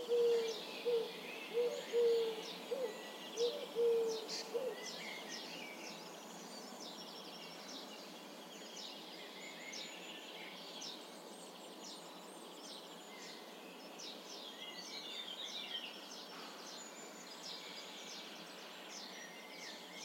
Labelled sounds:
Eurasian Collared Dove (Streptopelia decaocto)